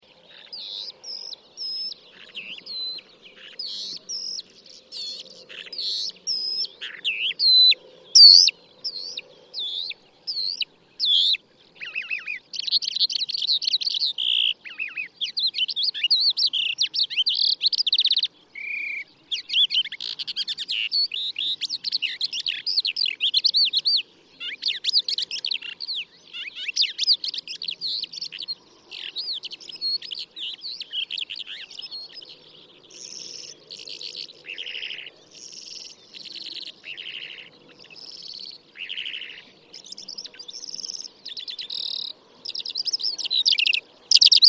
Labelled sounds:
Calandra Lark (Melanocorypha calandra)
- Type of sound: imitation, song, mimicry/imitation
- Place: Alfés, el Segrià, Catalunya, Spain
- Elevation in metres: 220
- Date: 2021-05-23 11:00